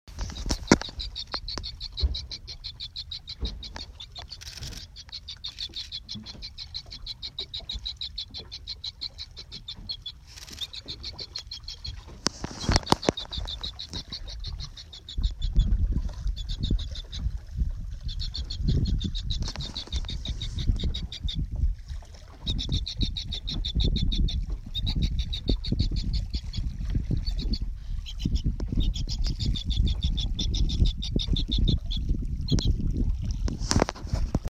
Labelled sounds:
Arctic Tern (Sterna paradisaea)
- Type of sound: begging call
- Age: juvenile
- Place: Richmond, Metro Vancouver, British Columbia, Canada
- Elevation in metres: -10
- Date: 2020-08-22 17:30